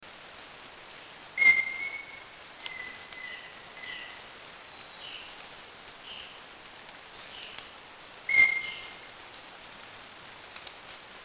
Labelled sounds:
Black-faced Antthrush (Formicarius analis)
- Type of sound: call
- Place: Cerro Gaital, Anton, Cocle, Panama
- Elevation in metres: 650
- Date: 2012-10-21
- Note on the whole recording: bird calling first with a single note